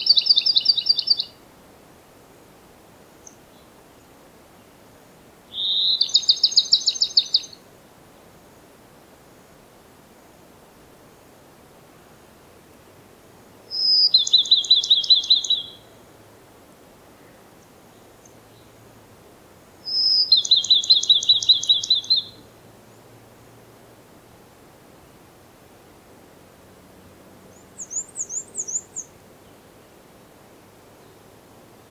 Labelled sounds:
Bachman's Sparrow (Peucaea aestivalis)
- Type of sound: song